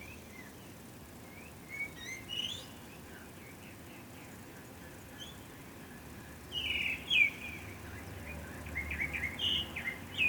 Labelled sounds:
Tropical Mockingbird (Mimus gilvus)
- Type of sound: song